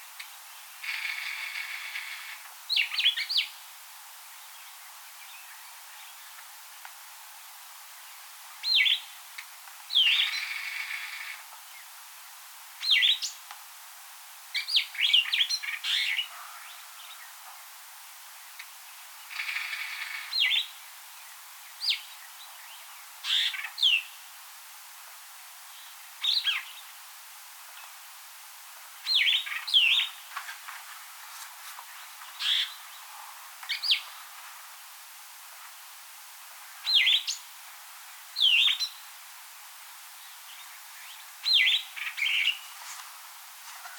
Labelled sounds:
Superb Starling (Lamprotornis superbus)
- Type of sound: song